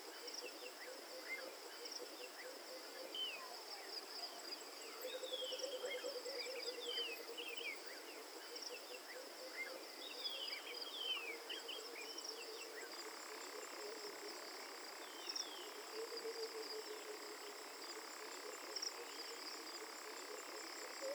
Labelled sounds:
White-browed Coucal (Centropus superciliosus)
- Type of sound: song